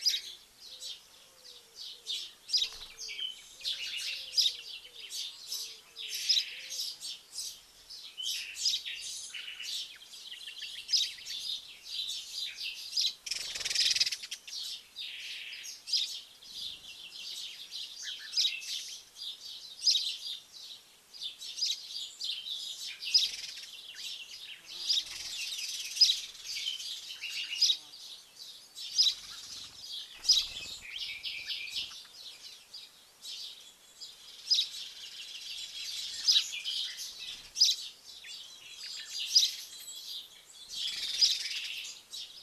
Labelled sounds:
House Sparrow (Passer domesticus)